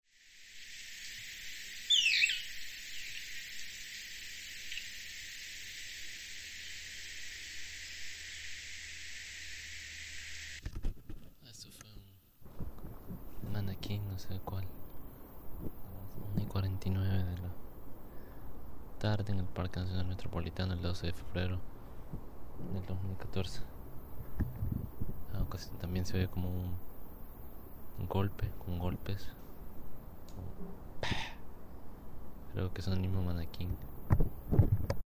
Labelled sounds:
Golden-collared Manakin (Manacus vitellinus)
- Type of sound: call
- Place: Metropolitan Natural Park, Panama City, Panama
- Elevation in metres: 100
- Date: 2014-02-13